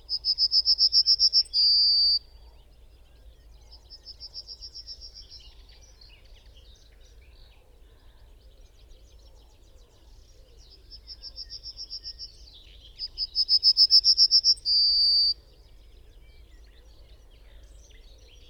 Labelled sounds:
Yellowhammer (Emberiza citrinella)
- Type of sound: song